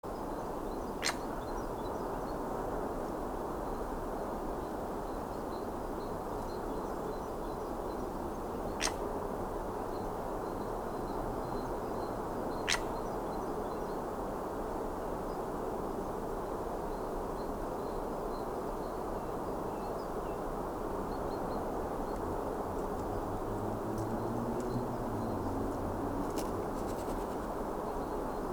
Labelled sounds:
Eurasian Magpie (Pica pica)
- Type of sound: quiet family talk at close range
- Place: Cheboksary, gorod Cheboksary, Республика Чувашская - Чувашия, Russian Federation
- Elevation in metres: 190
- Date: 2015-03-27 11:30